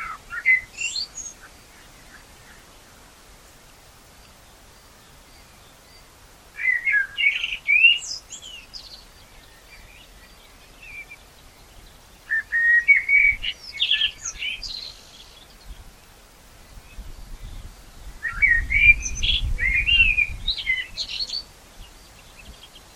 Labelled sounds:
Common Blackbird (Turdus merula)
- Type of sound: song